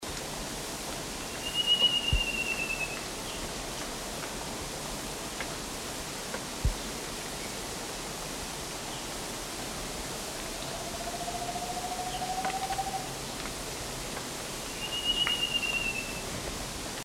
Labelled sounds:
Slaty-crowned Antpitta (Grallaricula nana)
- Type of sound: song
- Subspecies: nana
- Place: Finca Yerbabuenal (sobre Toche), canon del rio Toche, Tolima, Colombia
- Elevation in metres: 2400
- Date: 1998-06-23 11:23